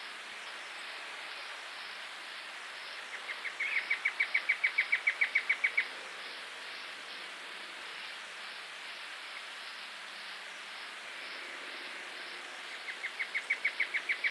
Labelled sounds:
Black-hooded Antwren (Formicivora erythronotos)